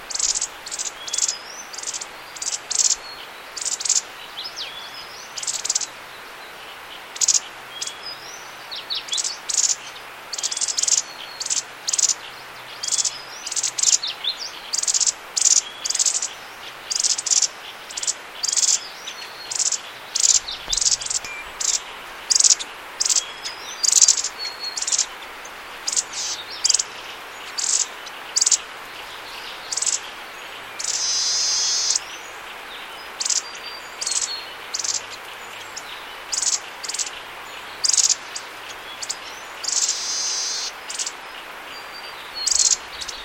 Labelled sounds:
Golden-breasted Fulvetta (Lioparus chrysotis)
- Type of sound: call
- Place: Longcanggou, Yingjing, Sichuan, China
- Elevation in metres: 1800
- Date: 2015-06-11 09:30